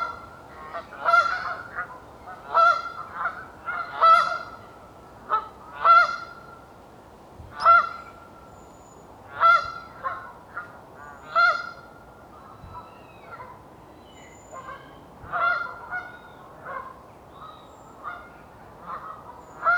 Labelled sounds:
Canada Goose (Branta canadensis)
- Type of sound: call